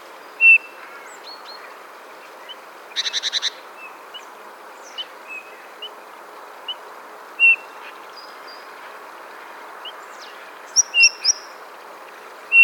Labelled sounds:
Eurasian Bullfinch (Pyrrhula pyrrhula)